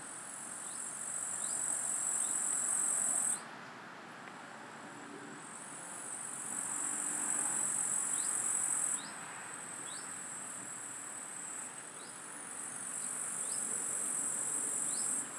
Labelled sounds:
Common Chiffchaff (Phylloscopus collybita)
- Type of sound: call
- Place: Bobingen / Schwettinger -in Bayern, Germany
- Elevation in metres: 516
- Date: 2019-09-29